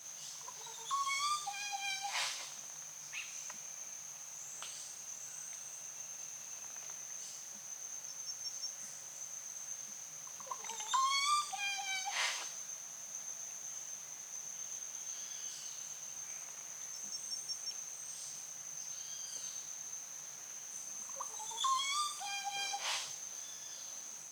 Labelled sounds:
Crested Oropendola (Psarocolius decumanus)
- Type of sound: song
- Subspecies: maculosus
- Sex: male
- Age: adult
- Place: Camacan, Bahia, Brazil
- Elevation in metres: 190
- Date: 2021-07-17 16:02